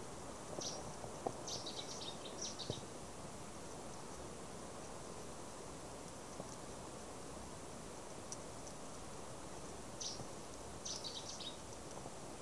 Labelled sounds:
Cetti's Warbler (Cettia cetti)
- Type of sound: song